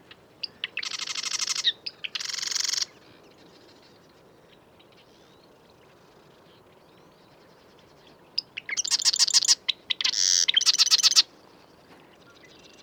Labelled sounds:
Marsh Wren (Cistothorus palustris)
- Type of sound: song
- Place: Big Bar Lake, British Columbia, Canada
- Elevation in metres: 1100
- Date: 2019-04-28 15:30